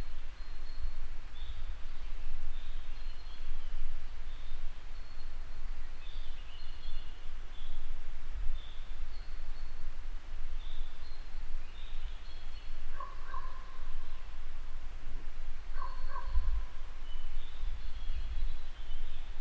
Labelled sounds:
Northern Raven (Corvus corax)
- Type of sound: call